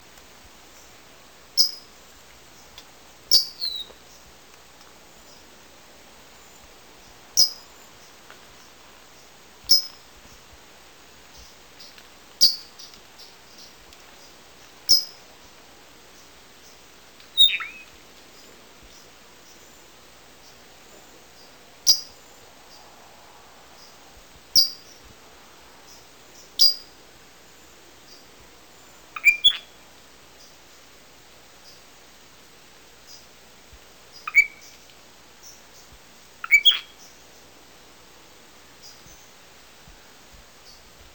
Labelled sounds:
Black Catbird (Melanoptila glabrirostris)
- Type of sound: call
- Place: Cozumel Island, Quintana Roo, Mexico
- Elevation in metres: 0
- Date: 1998-12-01 16:00
- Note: ID certainty 100%. (Archiv. tape 71 side A track 56 seq. A)